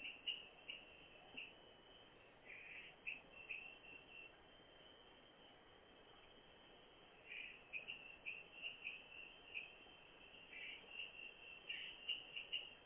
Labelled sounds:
Mottled Owl (Strix virgata)
- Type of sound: song